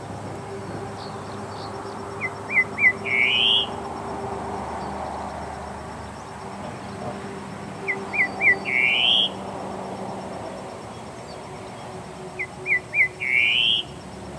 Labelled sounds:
Blue-grey Saltator (Saltator coerulescens)
- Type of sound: song